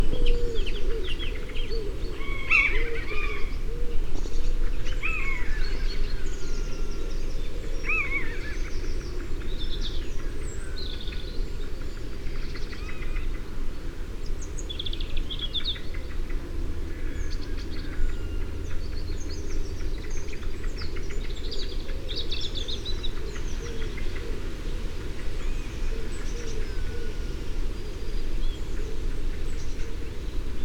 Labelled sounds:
Common Buzzard (Buteo buteo)
- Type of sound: call
- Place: Ryedale District (near Helperthorpe), North Yorkshire, England, United Kingdom
- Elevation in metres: 80
- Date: 2010-08-01 07:20